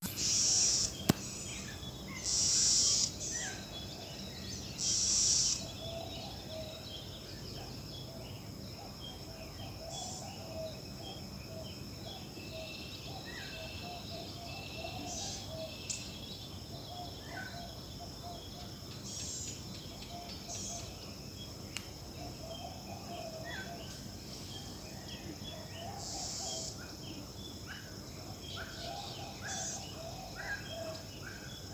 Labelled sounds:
Golden-headed Cisticola (Cisticola exilis)
- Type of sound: song
- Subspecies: alexandrae
- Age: adult
- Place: Nightcliff, Darwin Municipality, Northern Territory, Australia
- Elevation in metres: 10
- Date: 2021-11-26 05:58
- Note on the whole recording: territorial singing